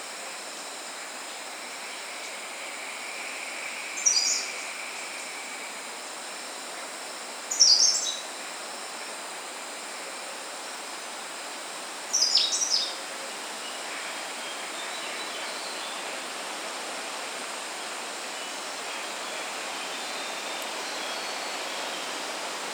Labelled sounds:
Mountain Leaf Warbler (Phylloscopus trivirgatus)
- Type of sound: song